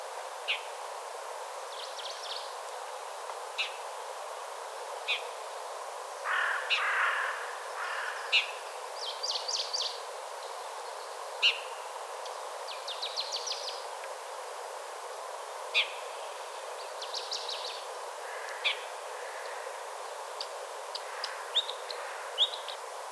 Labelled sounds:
Brown Shrike (Lanius cristatus)
- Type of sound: call
- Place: Baikal Ringing Station, Tankhoy, Irkutsk, Russian Federation
- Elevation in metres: 440
- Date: 2018-05-28